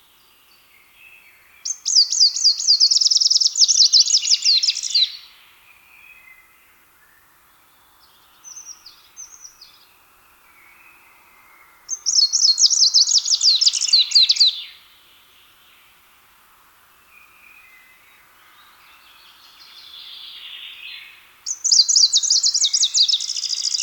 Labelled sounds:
Greenish Warbler (Phylloscopus trochiloides)
- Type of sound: song